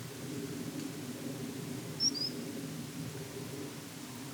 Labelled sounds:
Common Sandpiper (Actitis hypoleucos)
- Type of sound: nocturnal flight call
- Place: Chassey, Côte-d'Or, Bourgogne-Franche-Comté, France
- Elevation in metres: 320
- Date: 2023-08-04 21:51